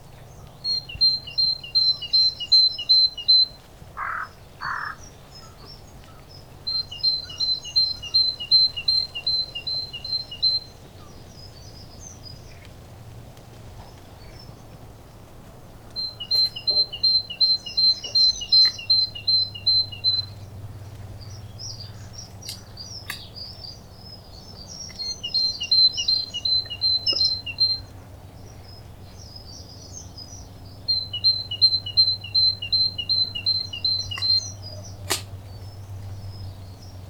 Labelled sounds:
Great Tit (Parus major)
- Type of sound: song
- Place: Great Britain (near Saint Mellons), Cardiff, Wales, United Kingdom
- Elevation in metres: 10
- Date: 2021-03-06 09:45